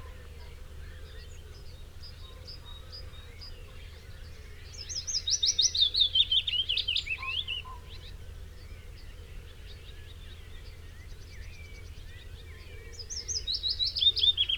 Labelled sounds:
Willow Warbler (Phylloscopus trochilus)
- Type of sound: song